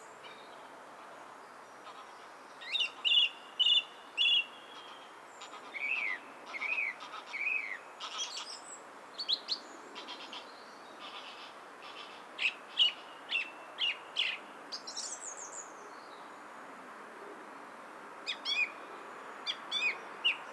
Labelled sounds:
Song Thrush (Turdus philomelos)
- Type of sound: song